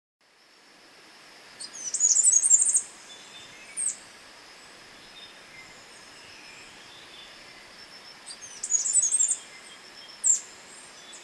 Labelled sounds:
Mountain Wren (Troglodytes solstitialis)
- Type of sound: song
- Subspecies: solstitialis
- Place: Cotopaxi: Las Palmas-La Chala, Ecuador
- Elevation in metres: 1700